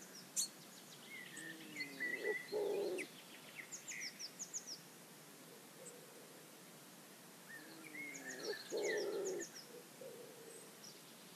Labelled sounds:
Common Wood Pigeon (Columba palumbus)